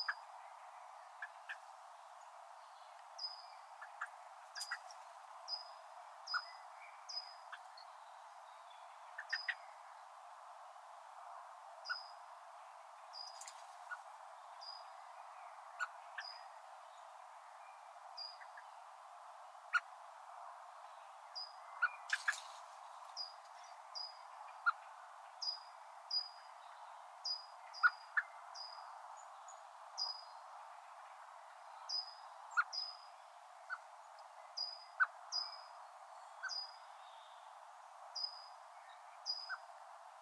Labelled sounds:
Common Blackbird (Turdus merula)
- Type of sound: call